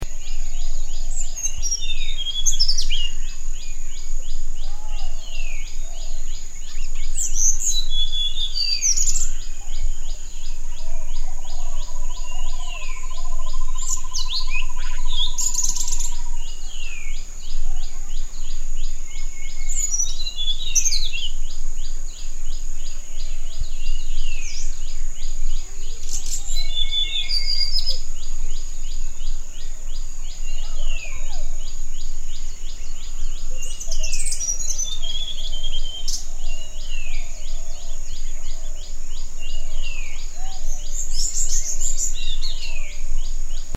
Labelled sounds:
Pale-chinned Blue Flycatcher (Cyornis poliogenys)
- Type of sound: call, song
- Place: Kaziranga National Park, Assam near park entrance, India
- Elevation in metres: 100
- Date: 2011-04-11 09:00
- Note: different individual to XC79136-7